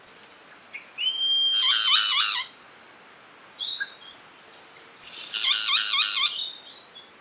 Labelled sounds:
Boat-billed Flycatcher (Megarynchus pitangua)
- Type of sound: call
- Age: adult
- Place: Itauçu, Fazenda Serrinha-Goiás, Brazil
- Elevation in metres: 850
- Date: 2022-07-07 10:31